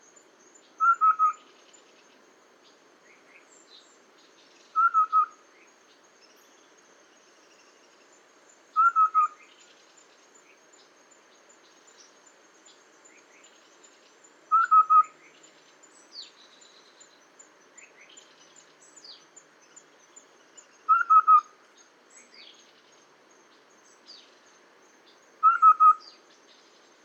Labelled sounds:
Streak-breasted Scimitar Babbler (Pomatorhinus ruficollis)
- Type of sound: song
- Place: Kadoorie Farm and Botanic Garden, New Territories, Hong Kong, China
- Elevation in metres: 550
- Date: 2001-09-24 07:00
- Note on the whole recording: Evergreen broadleaf closed-canopy shrubland. 8dB NR, 12dB HP 600Hz. Birds in HK are presumed derived from an ex-captive population as it lies some distance away from the native range. On plumage they appear to most resemble hunanensis